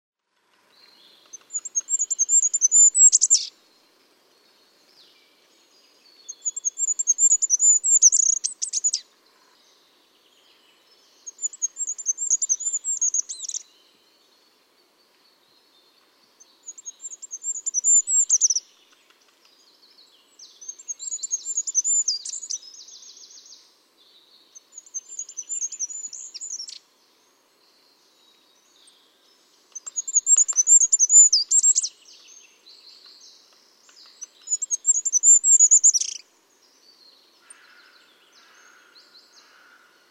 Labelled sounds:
Goldcrest (Regulus regulus)
- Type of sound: song
- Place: Tessenderlo, Limburg, Vlaanderen, Belgium
- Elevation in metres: 40
- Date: 2018-03-14 11:00